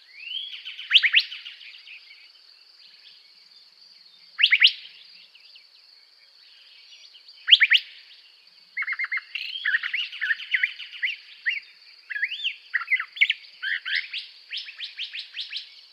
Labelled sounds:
Curve-billed Thrasher (Toxostoma curvirostre)
- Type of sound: song